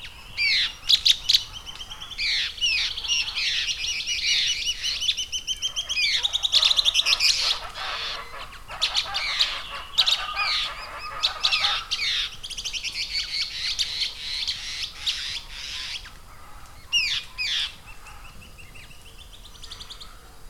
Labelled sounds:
Band-tailed Antbird (Hypocnemoides maculicauda)